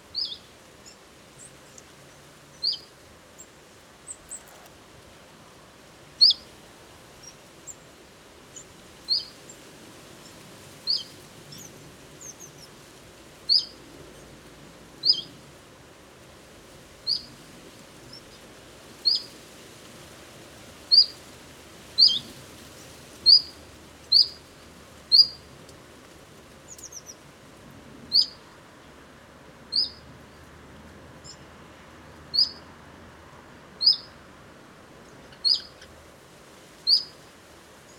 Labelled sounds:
Common Chiffchaff (Phylloscopus collybita)